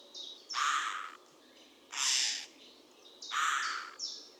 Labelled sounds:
Eurasian Hoopoe (Upupa epops)
- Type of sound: call, flight call, raspy call
- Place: Fontainebleau, Seine-et-Marne, Île-de-France, France
- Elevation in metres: 130
- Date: 2020-05-18 06:00